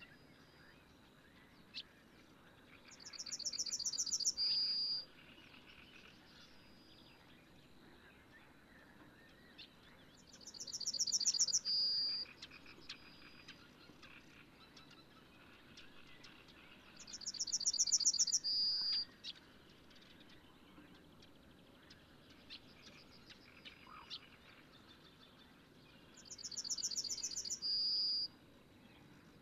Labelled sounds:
Yellowhammer (Emberiza citrinella)
- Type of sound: song